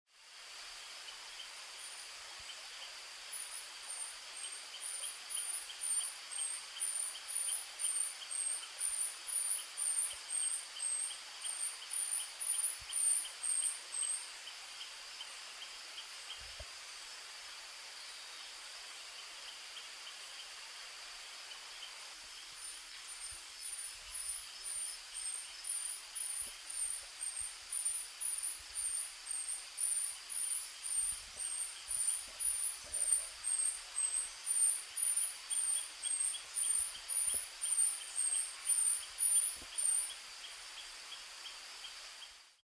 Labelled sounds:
Olive-striped Flycatcher (Mionectes olivaceus)
- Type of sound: song
- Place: RNA Arrierito Antioqueño, Anorí, Antioquia, Colombia
- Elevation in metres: 1400
- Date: 2017-01-21 16:26